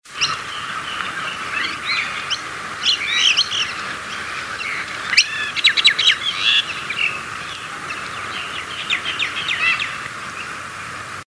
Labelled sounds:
Common Myna (Acridotheres tristis)
- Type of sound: song
- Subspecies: tristis
- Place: Centennial Park, Sydney, New South Wales, Australia
- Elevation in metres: 50
- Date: 2007-07-27